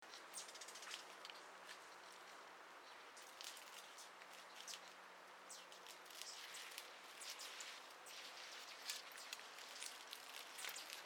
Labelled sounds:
Green-breasted Mountaingem (Lampornis sybillae)
- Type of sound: call
- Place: Reserva Biol. Cerro Uyuca, Francisco Morazán, Honduras
- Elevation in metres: 1800
- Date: 2016-12-28 09:00
- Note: Recording amplified filtered to reduce interference from wind in tree canopy. Habitat was a cleared hiking trail in Pine-oak zone. Calls from battling females tussling on the ground